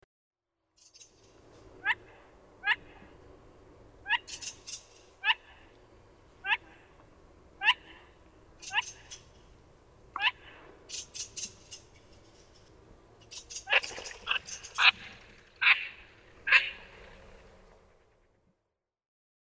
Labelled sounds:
Eurasian Teal (Anas crecca)
- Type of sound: call
- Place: Elverum, Hedmark, Norway
- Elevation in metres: 200
- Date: 2013-07-24 22:30